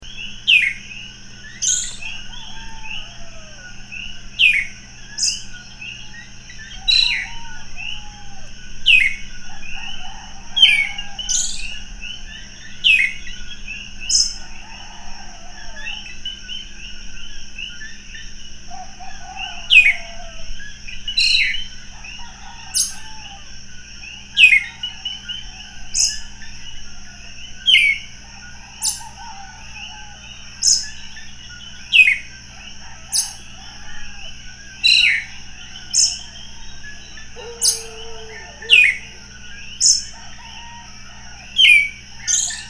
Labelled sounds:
Red-legged Thrush (Turdus plumbeus)
- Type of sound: song
- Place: Ceiba Country Inn, Ceiba, Saco, Puerto Rico
- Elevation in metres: 150
- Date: 2014-03-07 05:10
- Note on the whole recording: Extended cut of dawn song given by bird in area behind the lodge. Habitat is humid tropical forest surrounding sparse residential area in foothills